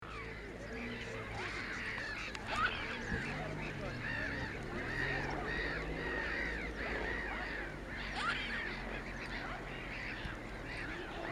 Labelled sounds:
Mute Swan (Cygnus olor)
- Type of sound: call
- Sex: female, male
- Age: adult
- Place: Medyn, Pidvolochys'kyi district, Ternopil's'ka oblast, Ukraine
- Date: 2021-04-18 18:04